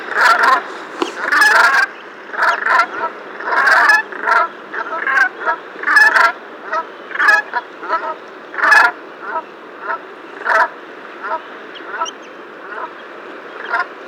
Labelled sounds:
Brant Goose (Branta bernicla)
- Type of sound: call
- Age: adult
- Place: Bykaia, Longyearbyen, Svalbard, Norway
- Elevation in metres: 0
- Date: 2019-06-15 06:00
- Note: Flock of birds at sea